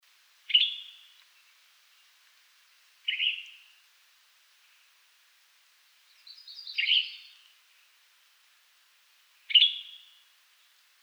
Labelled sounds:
Western Tanager (Piranga ludoviciana)
- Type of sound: call, song
- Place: Heather-Dina Provincial Park, near Mackenzie, British Columbia, Canada
- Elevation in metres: 700
- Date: 2014-06-20 21:39
- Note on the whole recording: calls and phrases from the canopy around sunset